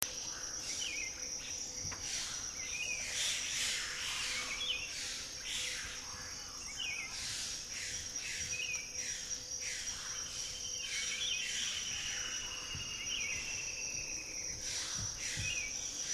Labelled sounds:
Buff-throated Saltator (Saltator maximus)
- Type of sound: song
- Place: Explorer's Inn, Tambopata, Peru
- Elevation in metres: 100